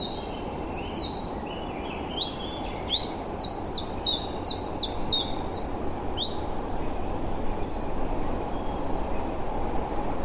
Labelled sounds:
Western Marsh Harrier (Circus aeruginosus)
- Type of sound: call